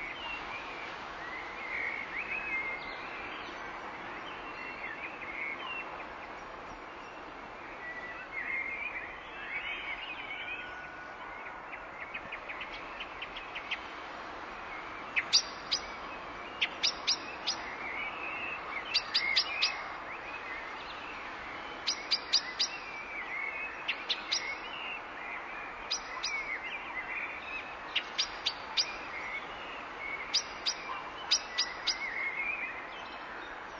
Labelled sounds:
Common Blackbird (Turdus merula)